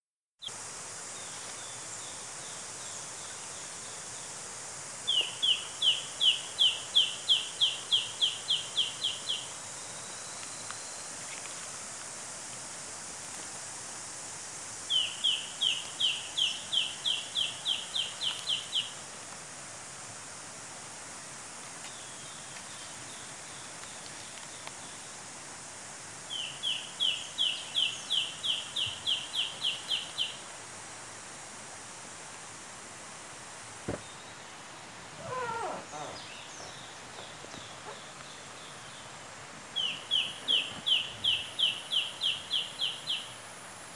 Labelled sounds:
Bare-crowned Antbird (Gymnocichla nudiceps)
- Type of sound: song
- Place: San Francisco, Antioquia, Colombia
- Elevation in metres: 320
- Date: 2018-06-30 10:30